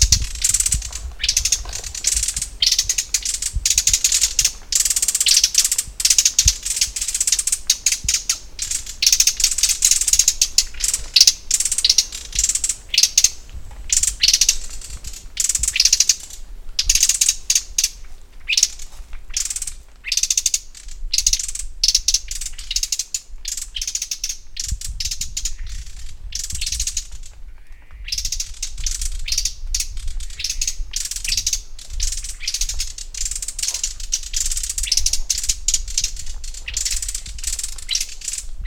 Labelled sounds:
Grey-breasted Wood Wren (Henicorhina leucophrys)